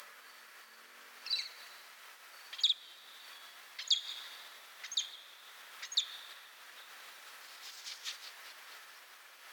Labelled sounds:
Peregrine Falcon (Falco peregrinus)
- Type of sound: call
- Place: Plaça Vila VNG - Catalunya, Spain
- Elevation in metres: 20
- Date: 2022-10-04 07:35
- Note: DayMic in the Catalan Coast